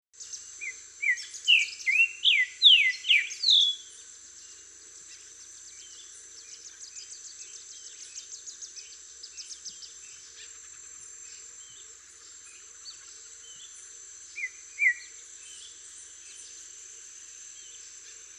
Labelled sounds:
Streaked Saltator (Saltator striatipectus)
- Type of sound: song
- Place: Esquinas lodge, Piedras Blancas NP, Puntarenas, Costa Rica
- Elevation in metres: 100
- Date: 2010-03-19 17:00